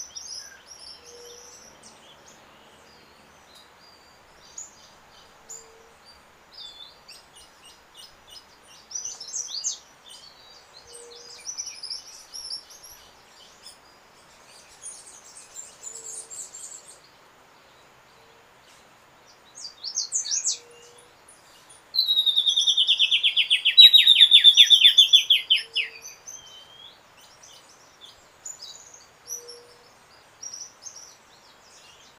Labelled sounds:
White-bellied Antbird (Myrmeciza longipes)
- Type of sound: song